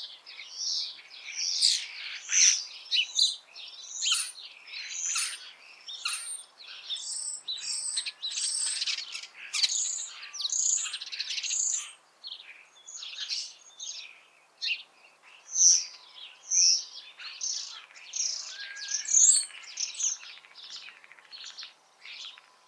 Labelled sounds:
Common Starling (Sturnus vulgaris)